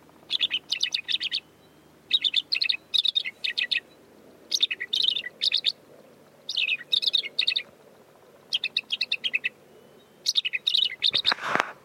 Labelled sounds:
Melodious Lark (Mirafra cheniana)